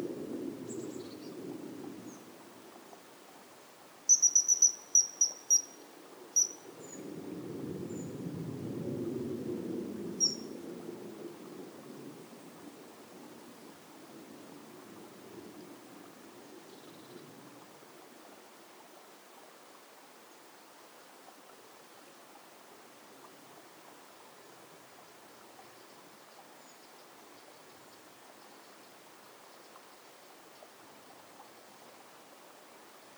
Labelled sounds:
Common Kingfisher (Alcedo atthis)
- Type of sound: flight call